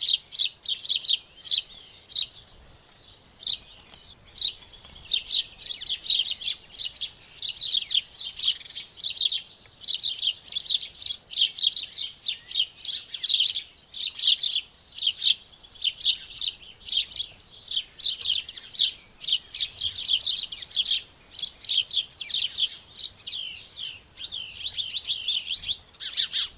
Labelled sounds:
House Sparrow (Passer domesticus)